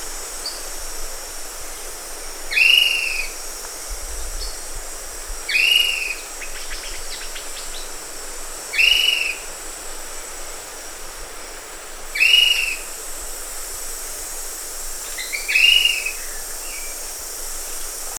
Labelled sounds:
Short-crested Flycatcher (Myiarchus ferox)
- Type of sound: canto